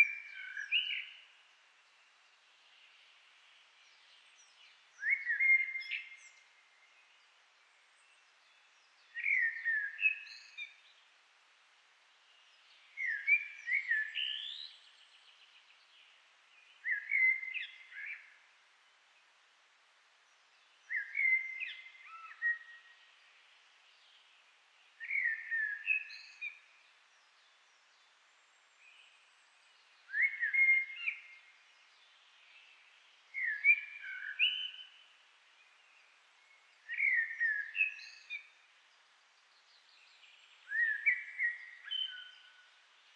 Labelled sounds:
Common Blackbird (Turdus merula)
- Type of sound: song